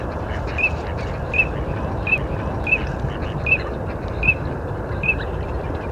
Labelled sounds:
Eurasian Teal (Anas crecca)
- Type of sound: call
- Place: Oudewater, Lopik, Utrecht, Netherlands
- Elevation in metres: 0
- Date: 2021-01-15 10:00